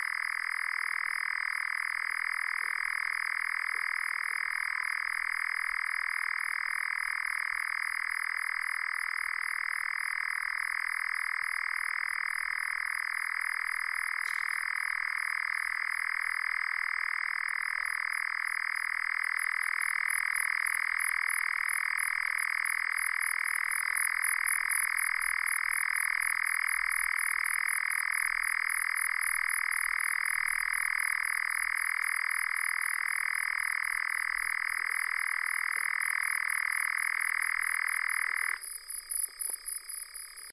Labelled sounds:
Long-tailed Nightjar (Caprimulgus climacurus)
- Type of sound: song